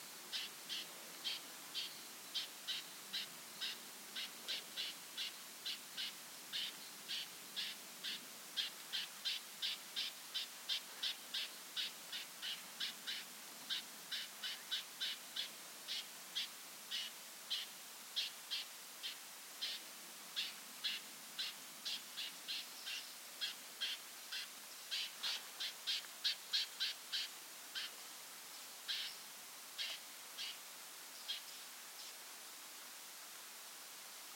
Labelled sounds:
Bewick's Wren (Thryomanes bewickii)
- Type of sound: call